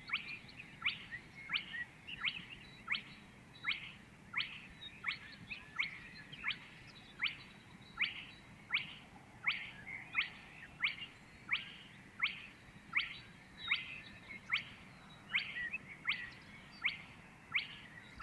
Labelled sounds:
Spotted Crake (Porzana porzana)
- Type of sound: song